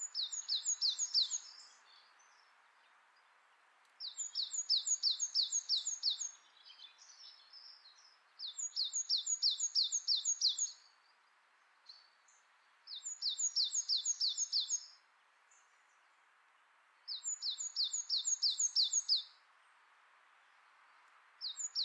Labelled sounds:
Coal Tit (Periparus ater)
- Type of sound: song